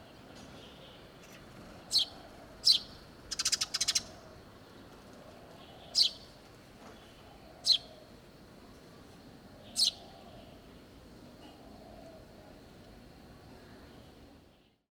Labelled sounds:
Eurasian Tree Sparrow (Passer montanus)
- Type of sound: call